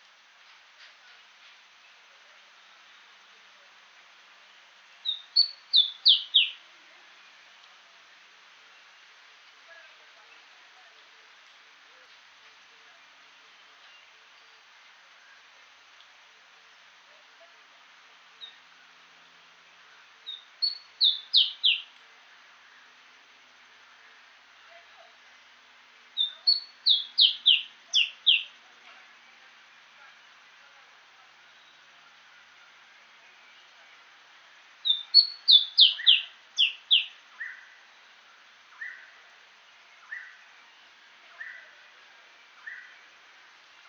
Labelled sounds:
Splendid Sunbird (Cinnyris coccinigastrus)
- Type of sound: song